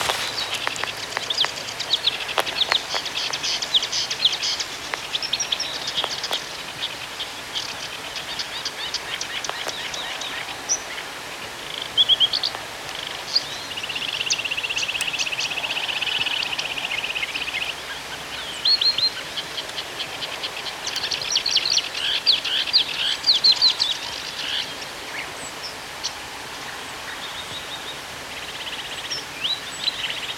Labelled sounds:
Marsh Warbler (Acrocephalus palustris)
- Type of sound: song
- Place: Strängnäs Municipality, Södermanland County, Sweden
- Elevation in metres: 10
- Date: 2022-05-23 6:25